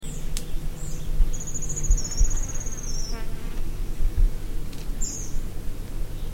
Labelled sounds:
Spotted Piculet (Picumnus pygmaeus)
- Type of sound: song
- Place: Paragominas, PA, Brazil, Bacia 358
- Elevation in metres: 358
- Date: 2010-10-12 06:16
- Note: eucalyptus plantation